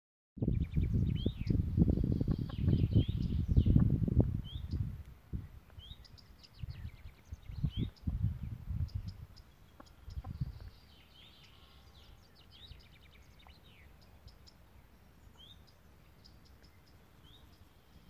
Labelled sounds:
Common Redstart (Phoenicurus phoenicurus)
- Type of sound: alarm call
- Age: adult
- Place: Egnach, Arbon, Thurgau, Switzerland
- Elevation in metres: 460
- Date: 2020-06-18 11:30
- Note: typical alarm call in the area during breeding season